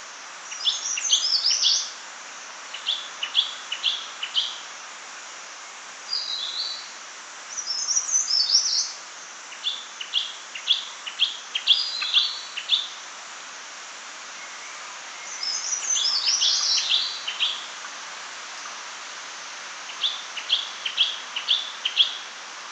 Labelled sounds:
Clicking Shrike-babbler (Pteruthius intermedius)
- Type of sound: song